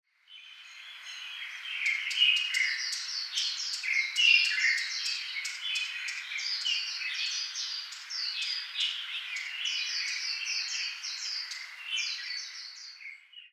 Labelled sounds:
Pale Thrush (Turdus pallidus)
- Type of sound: call
- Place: Tianlin Community, Shanghai, China
- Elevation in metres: 10
- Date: 2022-03-23 06:00